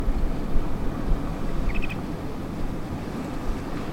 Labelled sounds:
Ruddy Turnstone (Arenaria interpres)
- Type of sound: flight call
- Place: Busör, Halland County, Sweden
- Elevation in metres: 10
- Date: 2019-08-19 10:00